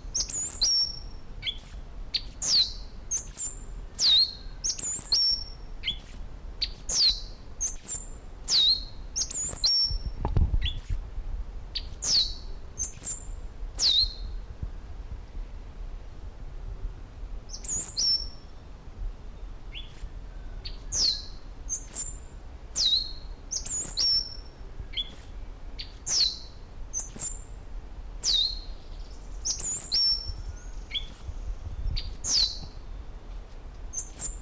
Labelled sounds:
Grey-browed Brushfinch (Arremon assimilis)